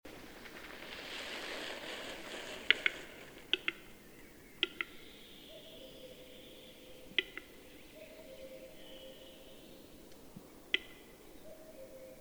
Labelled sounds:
Western Capercaillie (Tetrao urogallus)
- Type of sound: song
- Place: Rautjärvi, Imatra, South Karelia, Finland
- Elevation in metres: 100
- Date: 2018-05-05 18:00